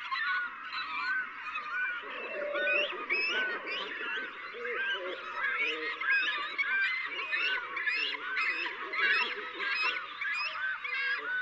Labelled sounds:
Great Cormorant (Phalacrocorax carbo)